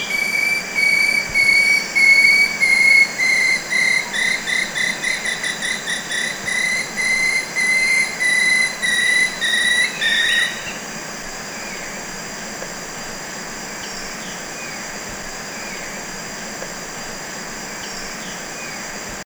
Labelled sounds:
Long-tailed Woodcreeper (Deconychura longicauda)
- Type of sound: canto